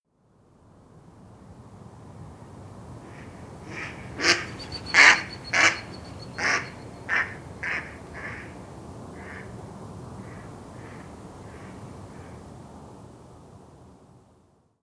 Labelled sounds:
Mallard (Anas platyrhynchos)
- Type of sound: flight call
- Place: Arnhem, Arnhem, Gelderland, Netherlands
- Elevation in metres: 10
- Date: 2019-02-18 22:37